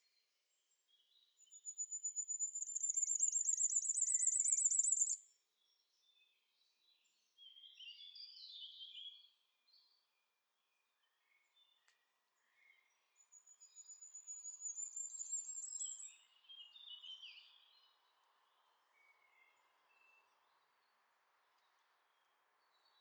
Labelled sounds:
Common Firecrest (Regulus ignicapilla)
- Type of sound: song